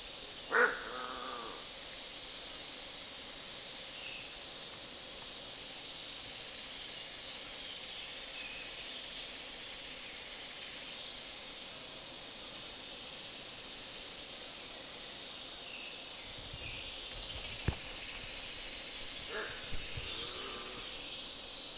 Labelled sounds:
Palm-nut Vulture (Gypohierax angolensis)
- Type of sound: call